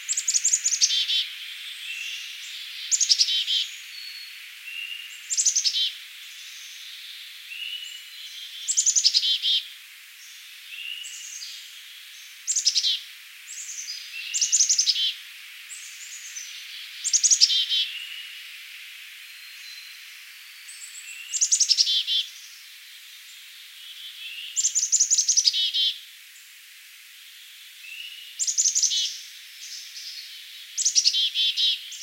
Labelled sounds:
Black-capped Chickadee (Poecile atricapillus)
- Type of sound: call